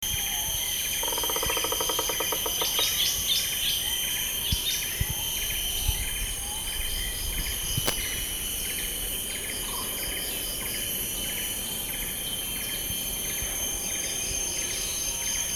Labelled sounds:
Rufous Woodpecker (Micropternus brachyurus)
- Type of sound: drumming
- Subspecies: squamigularis
- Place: Bukit Wang, Jitra, Kedah, Malaysia
- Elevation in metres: 0
- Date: 2011-08-06